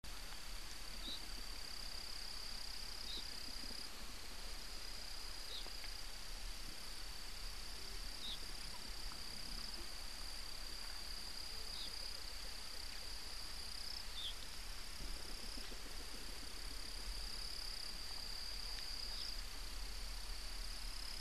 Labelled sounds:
Common Reed Bunting (Emberiza schoeniclus)
- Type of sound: call
- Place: brazo del este, sevilla, andalucía, Spain
- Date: 2016-11-14
- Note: Grabado en un canal inundado con abundante vegetación palustre